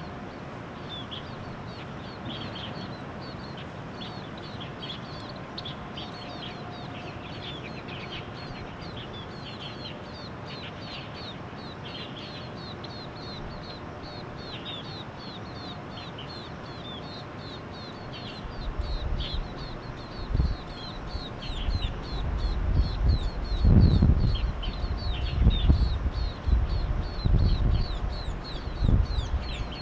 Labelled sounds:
Scaly-breasted Munia (Lonchura punctulata)